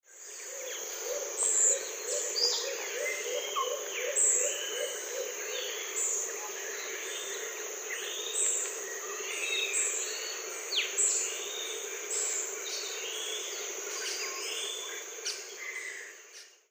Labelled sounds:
Red-headed Parrotfinch (Erythrura cyaneovirens)
- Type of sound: call
- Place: Upolu, Lake Lanoto'o, Western Samoa
- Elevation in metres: 650
- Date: 2012-07-06 10:00
- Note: Calls from out of a group of about 6 Individuals foraging in the upper strata of a tree